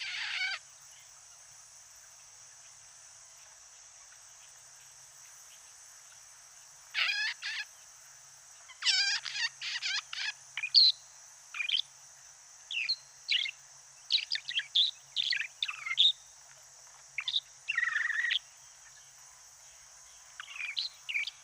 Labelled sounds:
Loggerhead Shrike (Lanius ludovicianus)
- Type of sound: song